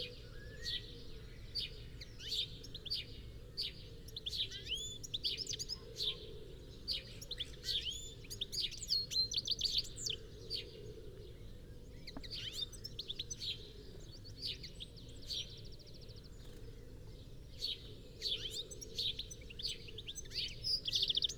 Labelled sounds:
European Goldfinch (Carduelis carduelis)
- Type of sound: song